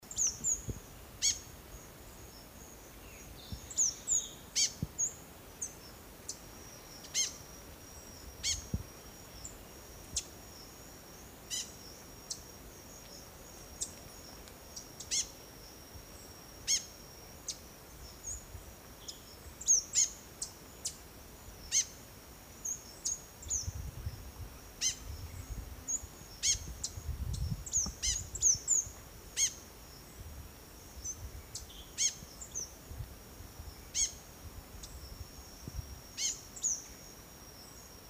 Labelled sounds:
Guira Tanager (Hemithraupis guira)
- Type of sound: call
- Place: Santa Vitória, MG, Brazil
- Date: 2009-12-28 16:30